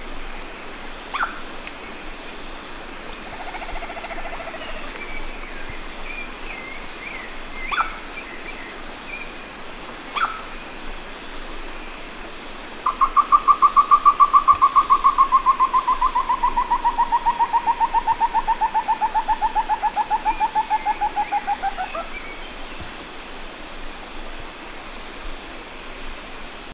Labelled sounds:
Stresemann's Bristlefront (Merulaxis stresemanni)
- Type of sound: canto